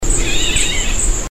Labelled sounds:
African Golden Oriole (Oriolus auratus)
- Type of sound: call
- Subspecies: notatus
- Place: Arabuko-Sokoke Forest, Kenya
- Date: 2010-06-28